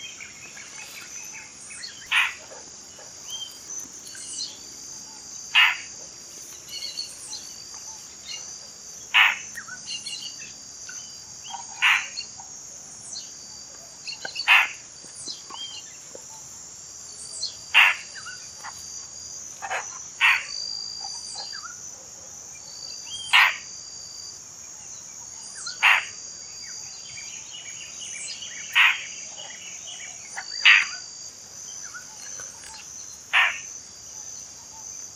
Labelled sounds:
Henna-capped Foliage-gleaner (Clibanornis rectirostris)
- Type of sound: song